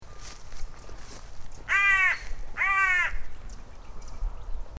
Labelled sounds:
Carrion Crow (Corvus corone)
- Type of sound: alarm call, call
- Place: Great Britain, Leicestershire, England, United Kingdom
- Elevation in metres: 70
- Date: 2021-11-02 08:00